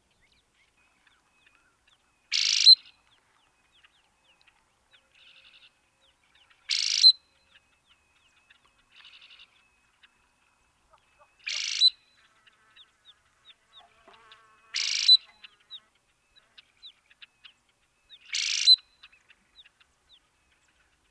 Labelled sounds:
Somali Fiscal (Lanius somalicus)
- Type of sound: song